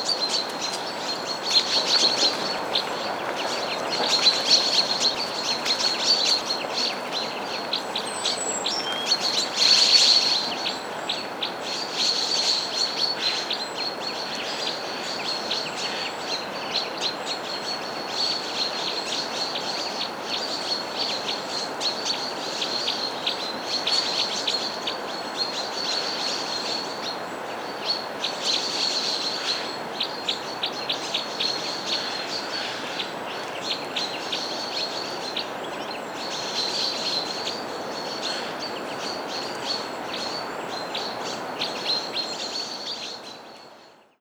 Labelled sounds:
Common Chaffinch (Fringilla coelebs)
- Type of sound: alarm call